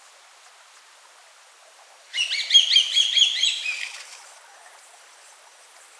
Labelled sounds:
Swallow-tailed Kite (Elanoides forficatus)
- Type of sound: call
- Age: adult
- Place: Fort Drum Marsh, Indian River County, Florida, United States
- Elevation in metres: 20
- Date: 2022-03-05 10:40
- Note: 1 of 3 birds flying over an open pine break in a swampy hammock